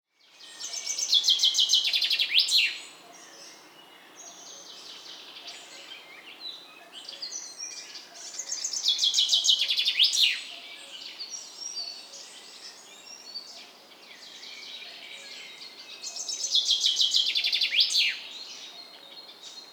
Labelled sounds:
Common Chaffinch (Fringilla coelebs)
- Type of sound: call
- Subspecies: transcaspia
- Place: Naharkhoran trail, Gorgan, Golestan Province, Iran
- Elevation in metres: 650
- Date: 2022-04-26 08:00